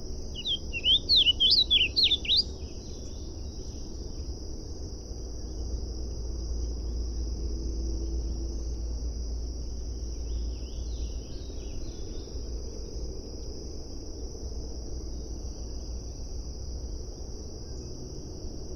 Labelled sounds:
Grey-crowned Yellowthroat (Geothlypis poliocephala)
- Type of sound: song